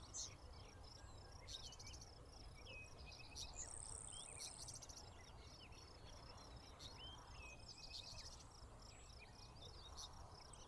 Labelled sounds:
Eastern Meadowlark (Sturnella magna)
- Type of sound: call
- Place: Sherburne NWR, Sherburne, Minnesota, United States
- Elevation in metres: 300
- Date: 2020-07-04 07:00